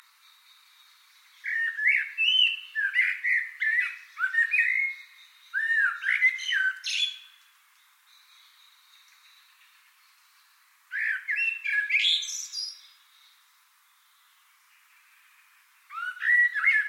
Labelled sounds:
Common Blackbird (Turdus merula)
- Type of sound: song
- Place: Berne, Bern District, Canton of Bern, Switzerland
- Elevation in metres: 550
- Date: 2014-04-10 19:30